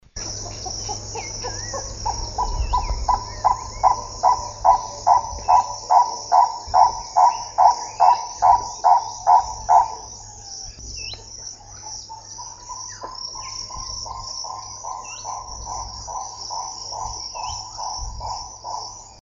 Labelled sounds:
Purple-crested Turaco (Gallirex porphyreolophus)
- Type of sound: call
- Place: South Luangwa National Park Home, Zambia
- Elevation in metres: 510
- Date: 2004-01-02 09:00